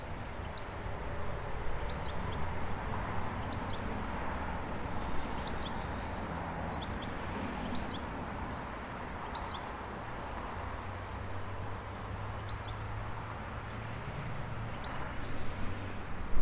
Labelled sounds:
European Goldfinch (Carduelis carduelis)
- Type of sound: call, subsong
- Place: Baix Camp (near Cambrils), Tarragona, Catalunya, Spain
- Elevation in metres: 0
- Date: 2020-06-11 11:30